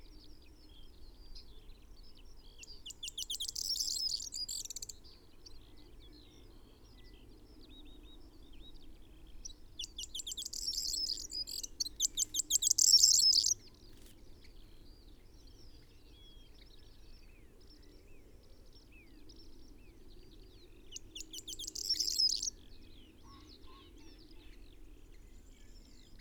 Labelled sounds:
Corn Bunting (Emberiza calandra)
- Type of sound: song
- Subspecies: calandra
- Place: Ryedale District (near West Lutton), North Yorkshire, England, United Kingdom
- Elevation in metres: 90
- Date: 2022-05-12 06:39